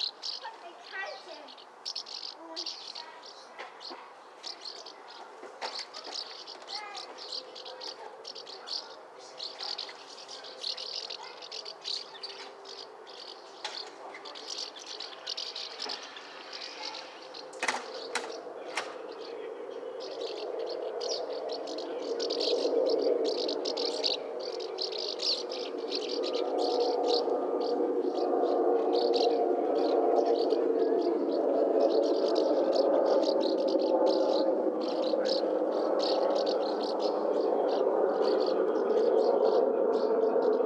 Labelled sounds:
Common House Martin (Delichon urbicum)
- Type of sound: flight call